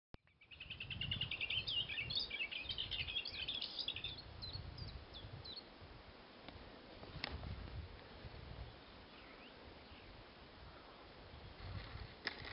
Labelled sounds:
Booted Warbler (Iduna caligata)
- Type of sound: song
- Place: Jurmo bird observatory, Parainen. Southwest Finland, Finland
- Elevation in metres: 10
- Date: 2010-06-07 04:46